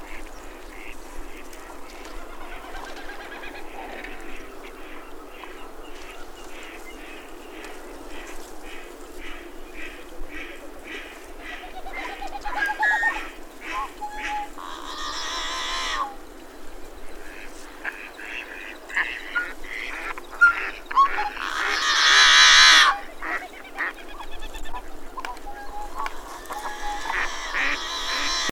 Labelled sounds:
Yellow-headed Blackbird (Xanthocephalus xanthocephalus)
- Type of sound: song